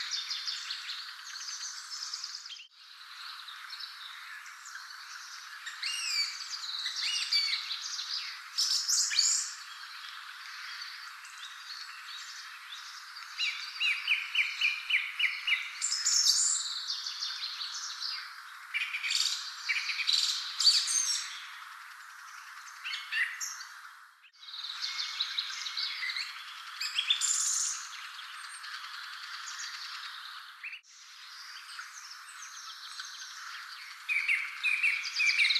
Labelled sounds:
Eurasian Jay (Garrulus glandarius)
- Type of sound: subsong